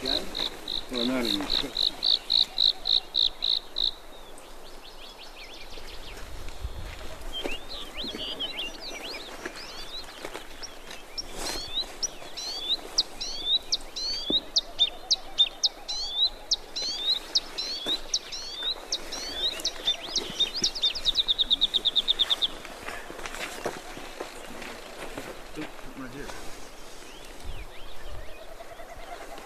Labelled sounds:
Bluethroat (Luscinia svecica)
- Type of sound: song